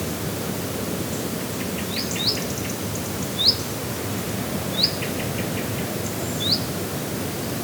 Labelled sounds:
Common Chiffchaff (Phylloscopus collybita)
- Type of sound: call
- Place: Vila Nova de Cacela (near Tavira), Vila Real de Santo António, Faro, Portugal
- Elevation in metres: 0
- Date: 2018-12-29 17:23